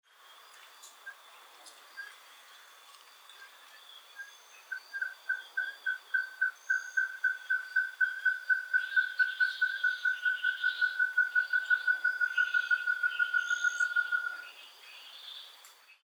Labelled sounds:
Yellow-throated Tinkerbird (Pogoniulus subsulphureus)
- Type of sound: song
- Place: northern section along road, Kibale Forest, W Uganda, Uganda
- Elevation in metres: 1400
- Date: 2015-03-06 09:25